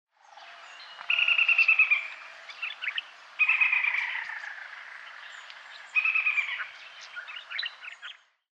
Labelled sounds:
Black-throated Barbet (Tricholaema melanocephala)
- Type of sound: call
- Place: Negele - Yabello road, Ethiopia
- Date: 2015-12-14 12:00